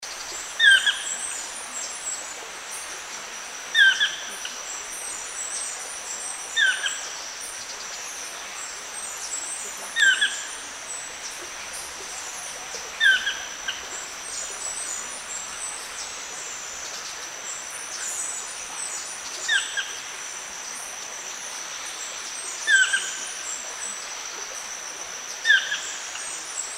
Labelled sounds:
Yellow-throated Toucan (Ramphastos ambiguus)
- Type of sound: song
- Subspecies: swainsonii
- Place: Las Esquinas Rainforest Lodge, Puntarenas, Costa Rica
- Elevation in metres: 150
- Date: 2012-07-03